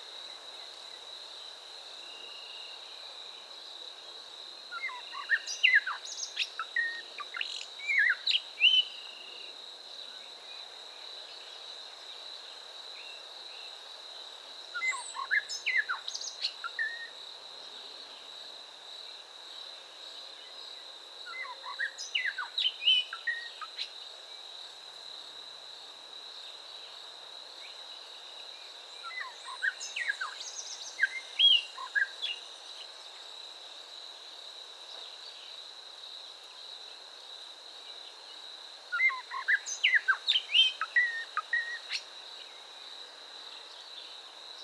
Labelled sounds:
Blue Mockingbird (Melanotis caerulescens)
- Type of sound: song